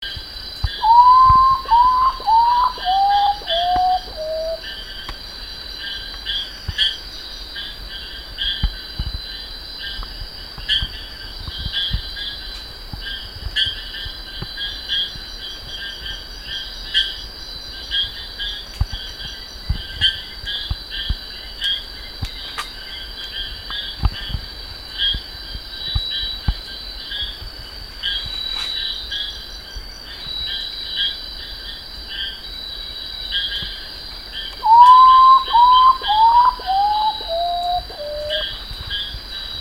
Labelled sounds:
Common Potoo (Nyctibius griseus)
- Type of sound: song
- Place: Cerros del Sira, Peru
- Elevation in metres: 1350
- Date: 2010-08-02 05:30